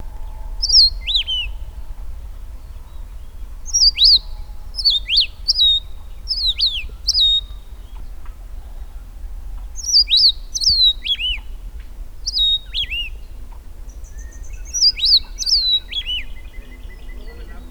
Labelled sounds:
Madagascar Wagtail (Motacilla flaviventris)
- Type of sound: song
- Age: adult
- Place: Andasoa, Diana, Antsiranana Province, Madagascar
- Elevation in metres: 10
- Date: 2020-05-22 06:25